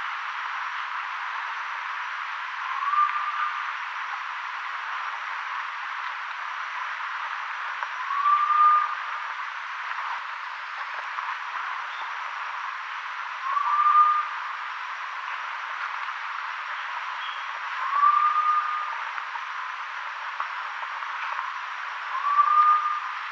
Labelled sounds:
Hill Partridge (Arborophila torqueola)
- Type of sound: song